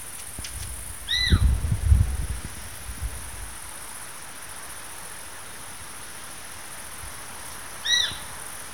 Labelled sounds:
Little Owl (Athene noctua)
- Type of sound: call
- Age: juvenile
- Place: Puyloubier, Bouches-du-Rhône, Provence-Alpes-Côte d'Azur, France
- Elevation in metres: 340
- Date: 2017-07-12 23:00
- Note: Entendu par un ami qui voudrais connaitre l'espèce. Je pense à un juvénile de Chevêche (Athene noctua)